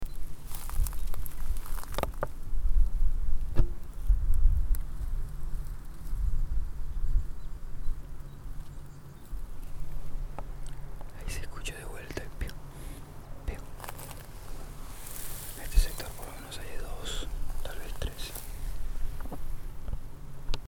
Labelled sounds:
Dot-winged Crake (Laterallus spiloptera)
- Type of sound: call
- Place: Río Luján 2 (Reserva Otamendi), Campana, Prov. Bs. As., Argentina
- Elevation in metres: 18
- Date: 2010-10-10 11:49
- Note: Site 2 bird one